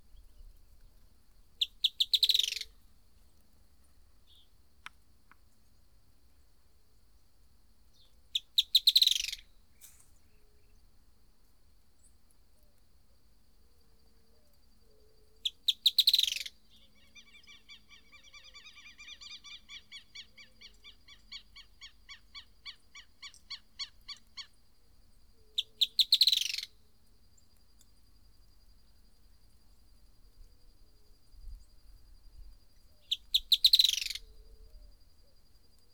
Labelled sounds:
Firewood-gatherer (Anumbius annumbi)
- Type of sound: song
- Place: Botucatu, São Paulo, Brazil
- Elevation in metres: 550
- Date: 2019-08-17 10:30